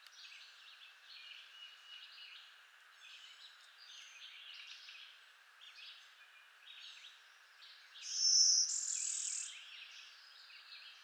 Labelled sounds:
Blue-winged Warbler (Vermivora cyanoptera)
- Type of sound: song